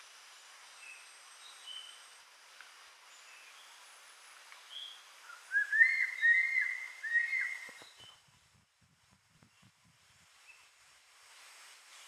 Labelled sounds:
Crested Serpent Eagle (Spilornis cheela)
- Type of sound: call